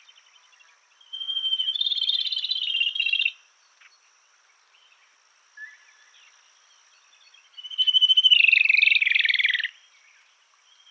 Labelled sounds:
Rufous-tailed Robin (Larvivora sibilans)
- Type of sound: subsong
- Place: Sha Lo Tung, Tai Po, New Territories, Hong Kong, China
- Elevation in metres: 170
- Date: 2004-04-04 07:30
- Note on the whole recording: Low-intensity song. Dense evergreen shrubland. Normalised, 24dB HP 1kHz